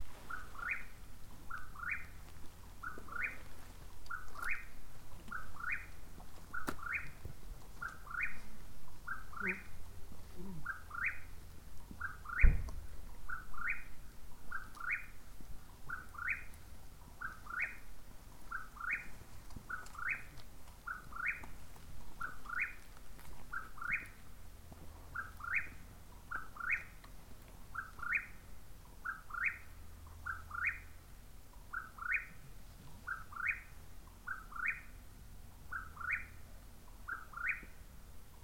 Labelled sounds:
Mexican Whip-poor-will (Antrostomus arizonae)
- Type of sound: song
- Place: Green Valley, Santa Cruz County, Arizona, United States
- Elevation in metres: 1700
- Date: 2020-04-27 19:30